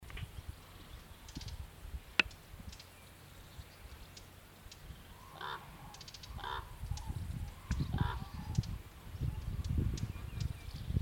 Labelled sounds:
Lesser Whitethroat (Curruca curruca)
- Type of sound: alarm call
- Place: Mörbylånga, Kalmar County, Sweden
- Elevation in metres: 0
- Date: 2014-08-10 09:30
- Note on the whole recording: Several lesser whitethroats on location, only one "rattled" repeatedly. Audio extracted from video (Canon Eos 6D)